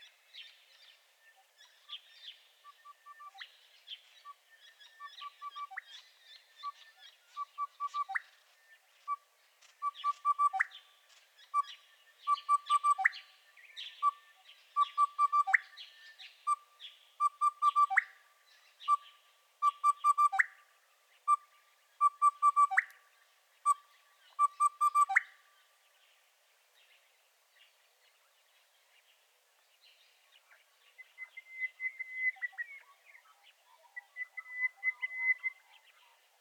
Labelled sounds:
Crested Bellbird (Oreoica gutturalis)
- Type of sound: song